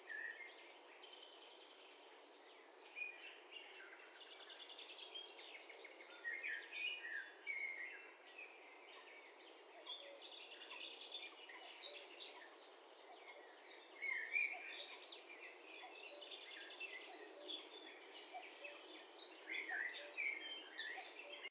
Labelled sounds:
Spotted Flycatcher (Muscicapa striata)
- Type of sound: song
- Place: Oder-Spree (near Storkow (Mark)), Brandenburg, Germany
- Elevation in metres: 40
- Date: 2020-05-14 05:39